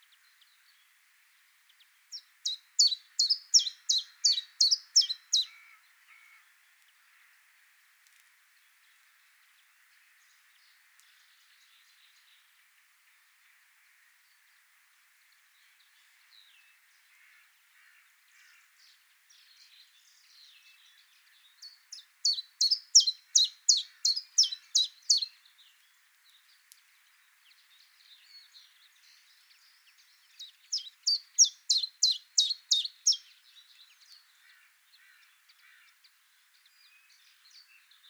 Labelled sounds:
Common Chiffchaff (Phylloscopus collybita)
- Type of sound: song